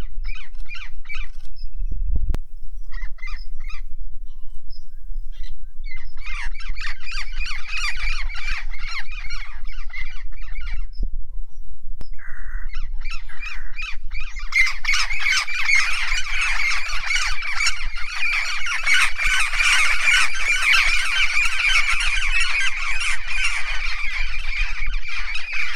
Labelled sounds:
Yellow-faced Parrot (Alipiopsitta xanthops)
- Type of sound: song